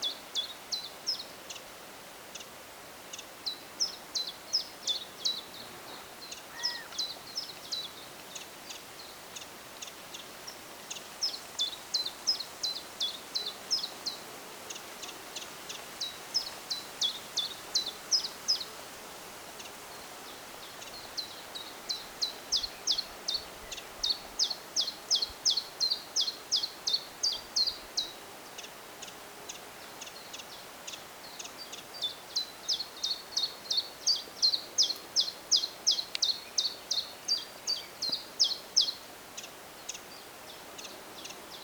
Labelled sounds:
Common Chiffchaff (Phylloscopus collybita)
- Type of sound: song